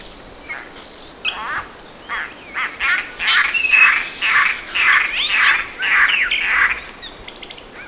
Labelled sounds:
Broad-billed Roller (Eurystomus glaucurus)
- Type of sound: song
- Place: Pemba North, Ngezi Forest edge, Tanzania
- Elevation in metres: 35
- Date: 2021-01-15 09:31